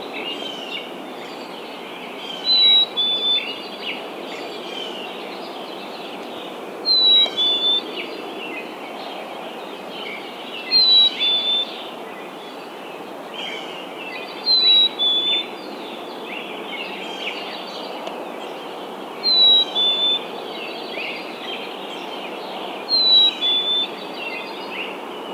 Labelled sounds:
Black-capped Chickadee (Poecile atricapillus)
- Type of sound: call
- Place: Arvada, Jefferson County, Colorado, United States
- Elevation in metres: 1700
- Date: 2014-05-10 06:00